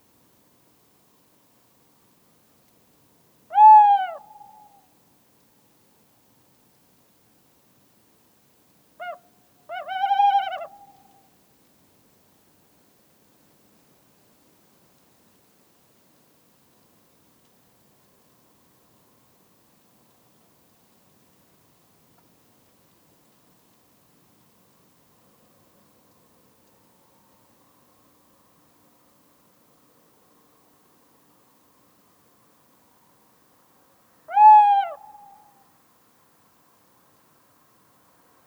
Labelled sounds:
Tawny Owl (Strix aluco)
- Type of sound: song